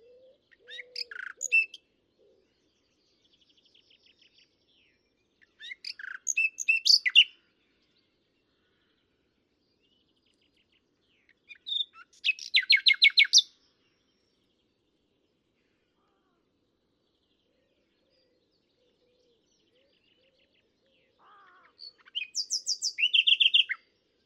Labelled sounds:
Common Nightingale (Luscinia megarhynchos)
- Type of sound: song